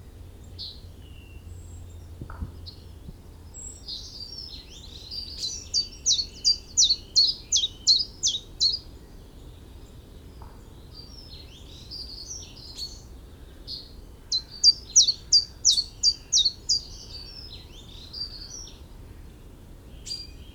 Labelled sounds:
Common Chiffchaff (Phylloscopus collybita)
- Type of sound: song